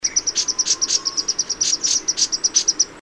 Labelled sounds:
Green-tailed Sunbird (Aethopyga nipalensis)
- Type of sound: alarm call
- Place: Chamoli, Uttarakhand, India
- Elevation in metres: 3000
- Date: 2013-05-25 12:00